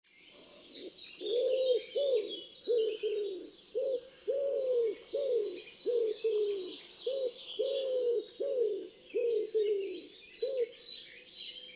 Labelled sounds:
Common Wood Pigeon (Columba palumbus)
- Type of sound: song
- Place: Källedalen, Fröstorp, Tibro, Västergötland, Sweden
- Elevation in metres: 140
- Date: 2018-05-18 04:32